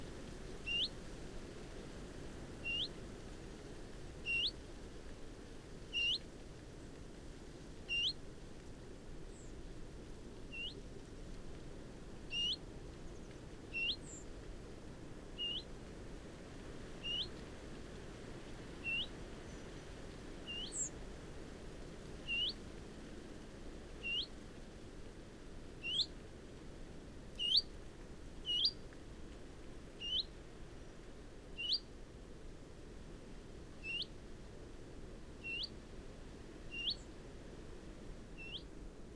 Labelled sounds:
Willow Warbler (Phylloscopus trochilus)
- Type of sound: call
- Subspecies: trochilus
- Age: adult
- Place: Ryedale District, (near Weaverthorpe), North Yorkshire, England, United Kingdom
- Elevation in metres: 90
- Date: 2020-08-16 07:54
- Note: Willow warbler call ... dpa 4060s in parabolic to MixPre 3 ... not edited ... background noise